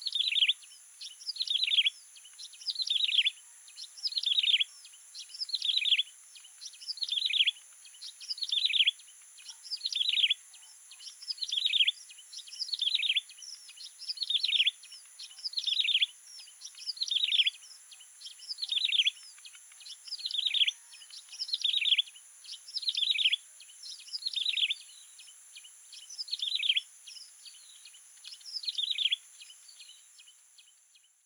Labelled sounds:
Yellow-bellied Prinia (Prinia flaviventris)
- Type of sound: song